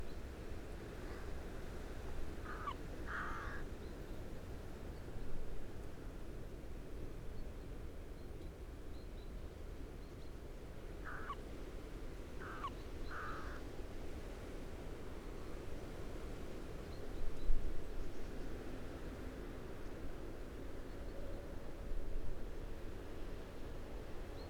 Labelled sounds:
Rook (Corvus frugilegus)
- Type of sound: call, flight call
- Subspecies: frugilegus
- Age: adult
- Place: Ryedale District (near Helperthorpe), North Yorkshire, England, United Kingdom
- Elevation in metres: 80
- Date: 2020-09-16 07:41